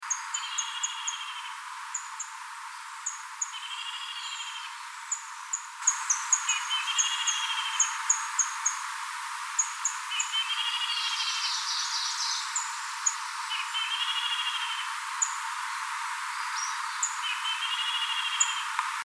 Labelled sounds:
Chinese White-browed Rosefinch (Carpodacus dubius)
- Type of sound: call
- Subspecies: dubius
- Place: Ganggongling Pass, Jiuzhaigou-Songpan highway, Sichuan, China
- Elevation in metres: 3000
- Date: 2012-05-28 08:00
- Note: Filtered to remove wind noise. The rosefinch is making the nasal trills